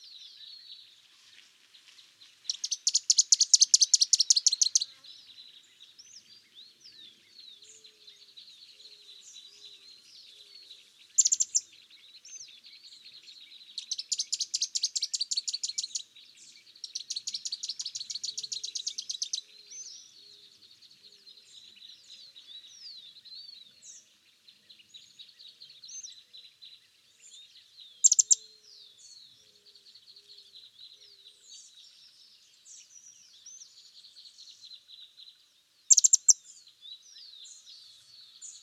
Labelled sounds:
White-bellied Tyrannulet (Serpophaga munda)
- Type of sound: song